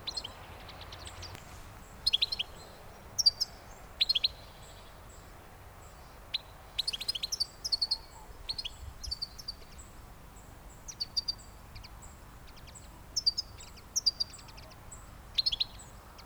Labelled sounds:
European Goldfinch (Carduelis carduelis)